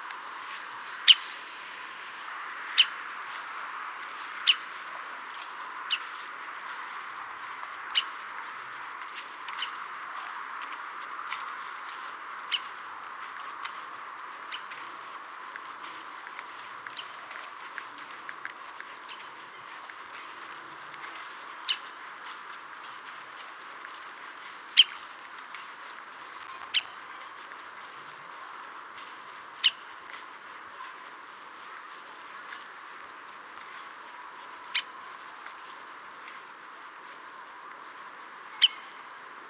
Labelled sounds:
Syrian Woodpecker (Dendrocopos syriacus)